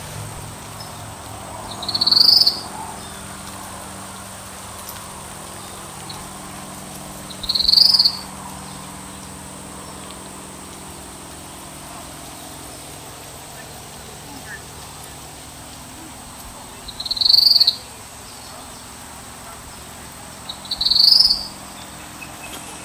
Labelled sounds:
Tropical Kingbird (Tyrannus melancholicus)
- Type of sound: song
- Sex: male
- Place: Hassayampa River Preserve, Maricopa County, Arizona, United States
- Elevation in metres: 600
- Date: 2017-08-05 08:30
- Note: Recorded with iPhone SE. Amplification and high pass filter used in Audacity